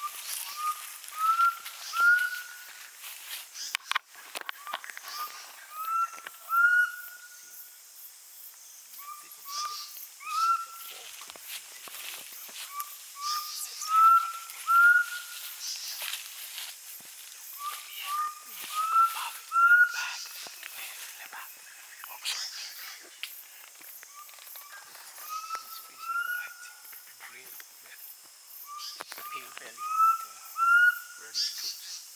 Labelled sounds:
Black Cuckoo (Cuculus clamosus)
- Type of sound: call